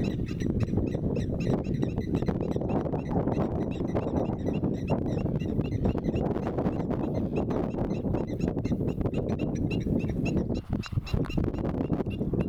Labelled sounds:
Black-winged Stilt (Himantopus himantopus)
- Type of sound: call